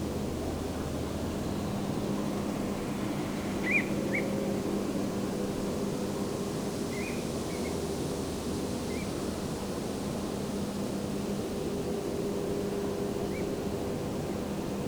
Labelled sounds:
Common Ringed Plover (Charadrius hiaticula)
- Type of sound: nocturnal flight call
- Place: Moeskroen, Henegouwen, Waals Gewest, Belgium
- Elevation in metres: 30
- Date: 2020-05-05 00:07